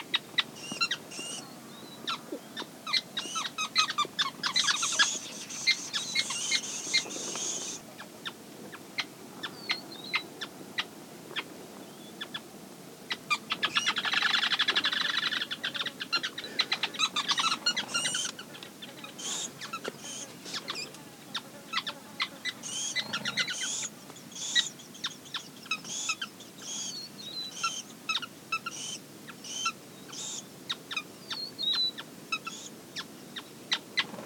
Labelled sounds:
Sociable Weaver (Philetairus socius)
- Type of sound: call